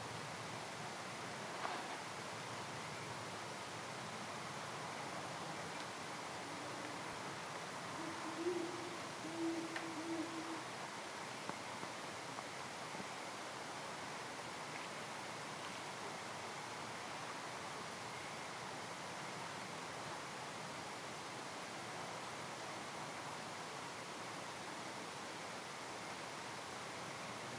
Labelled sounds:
Great Horned Owl (Bubo virginianus)
- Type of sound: call
- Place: Saanich (near Victoria), Capital, British Columbia, Canada
- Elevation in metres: 80
- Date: 2023-04-18 02:30